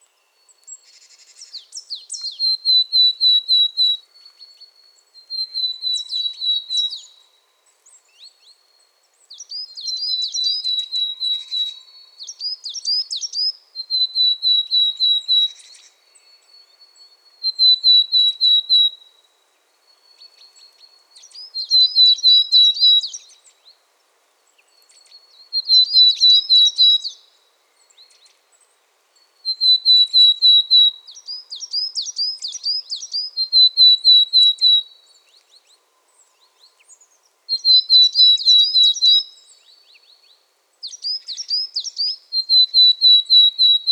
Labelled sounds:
Willow Tit (Poecile montanus)
- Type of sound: song
- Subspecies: salicarius
- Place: Włodawa (near Wlodawa), włodawski, lubelskie, Poland
- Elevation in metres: 170
- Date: 2019-03-20 09:00